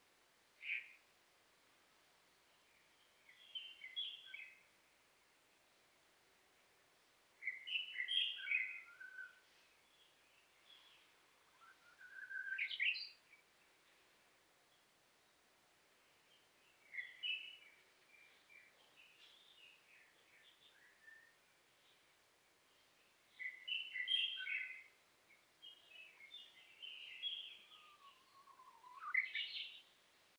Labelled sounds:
Manchurian Bush Warbler (Horornis canturians)
- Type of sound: song